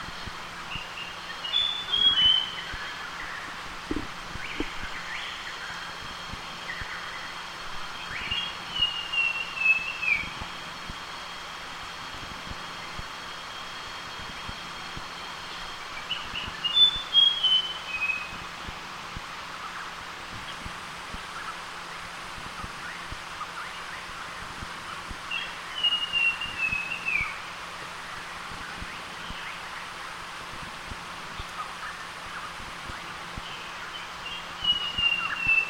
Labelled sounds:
Northern Fantail (Rhipidura rufiventris)